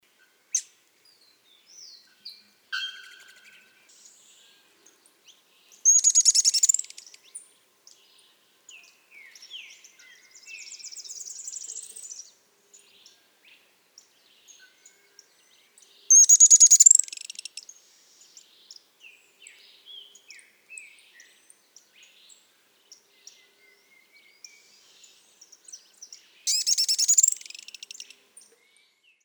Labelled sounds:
Striolated Tit-Spinetail (Leptasthenura striolata)
- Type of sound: call, song
- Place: Sao Francisco de Paula National Forest, Brazil
- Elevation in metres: 900
- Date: 2002-11-27 12:43